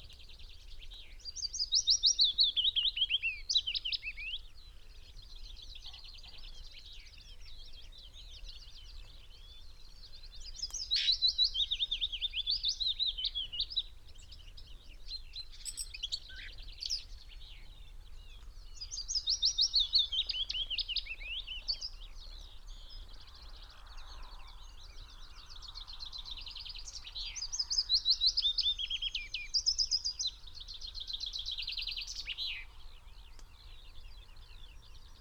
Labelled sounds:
Willow Warbler (Phylloscopus trochilus)
- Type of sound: song